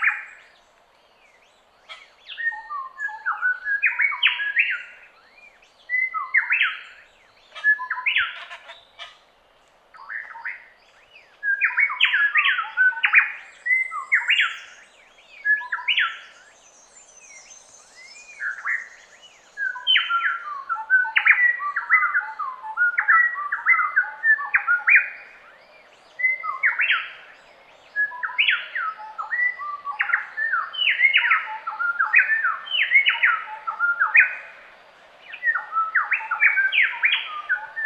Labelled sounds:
Whiskered Wren (Pheugopedius mystacalis)
- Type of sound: song